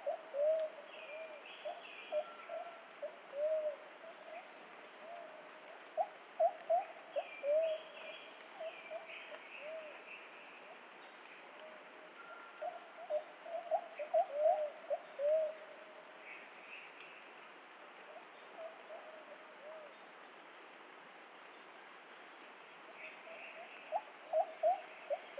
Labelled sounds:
Plumbeous Pigeon (Patagioenas plumbea)
- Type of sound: song